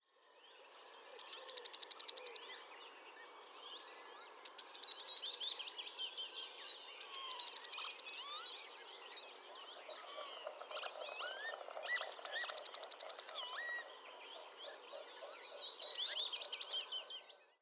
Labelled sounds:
Eurasian Blue Tit (Cyanistes caeruleus)
- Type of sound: song
- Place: Ruurlo, Berkelland, Gelderland, Netherlands
- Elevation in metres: 20
- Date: 2016-05-05 07:00